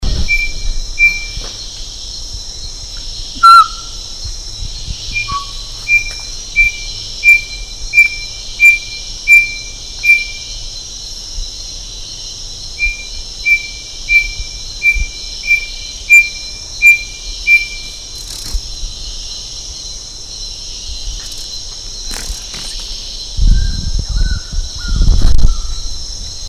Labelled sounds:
Stripe-breasted Wren (Cantorchilus thoracicus)
- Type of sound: song
- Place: El Ceibo Station, Braulio Carrillo National Park, Costa Rica
- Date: 2009-06-12